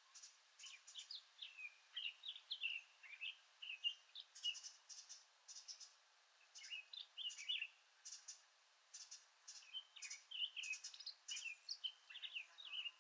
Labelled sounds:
Townsend's Solitaire (Myadestes townsendi)